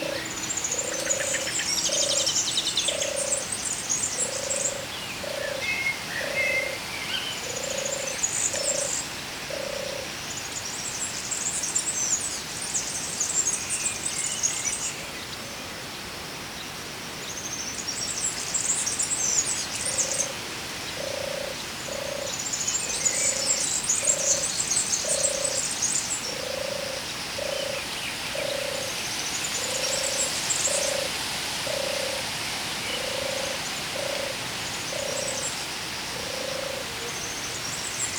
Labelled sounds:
European Turtle Dove (Streptopelia turtur)
- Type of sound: song
- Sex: male
- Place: Santa Maria, Tavira, Faro, Portugal
- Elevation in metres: 10
- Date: 2019-04-12 19:19